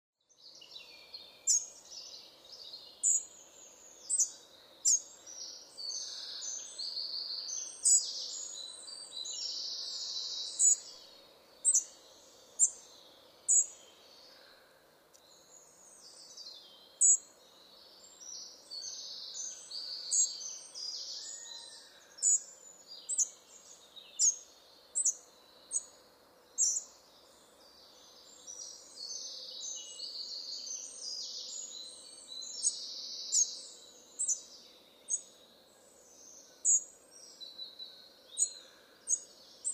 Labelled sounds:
Spotted Flycatcher (Muscicapa striata)
- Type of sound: song
- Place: Haacht, Vlaams-Brabant, Vlaanderen, Belgium
- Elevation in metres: 10
- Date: 2021-05-16 06:00